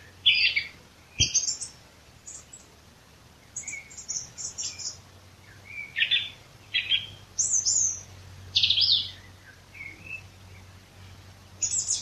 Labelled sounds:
Song Thrush (Turdus philomelos)